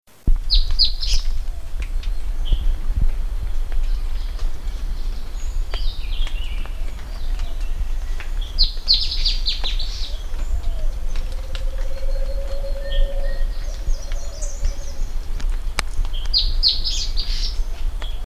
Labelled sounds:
Streak-headed Antbird (Drymophila striaticeps)
- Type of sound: song
- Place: Mindo, Pichincha, Ecuador
- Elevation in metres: 1400
- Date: 2003-02-20